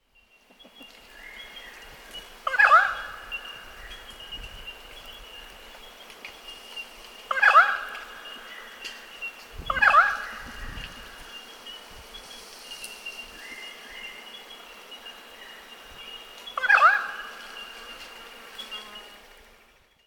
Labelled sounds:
Pied Currawong (Strepera graculina)
- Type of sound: song
- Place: Bellbrook, New South Wales, Australia
- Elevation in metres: 110
- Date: 2013-07-17 09:30